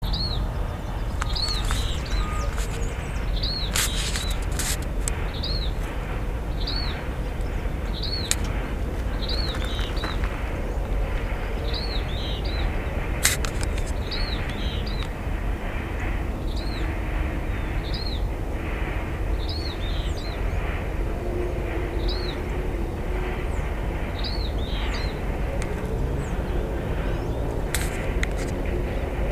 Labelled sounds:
Yellow-bellied Elaenia (Elaenia flavogaster)
- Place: Iporá, State of Goiás, Brazil
- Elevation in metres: 600
- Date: 2022-06-24 7:25
- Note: Edge with shrubs and small trees on the "Royal Way", surrounded by corn and soybean crops. At the time of recording, the emitter was not seen, but I saw a S. atricollis following, a few meters ahead. I accept correction suggestions